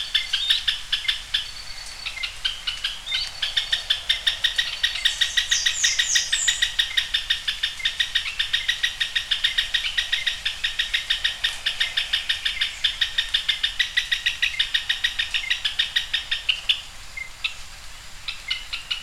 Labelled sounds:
Great Xenops (Megaxenops parnaguae)
- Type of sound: song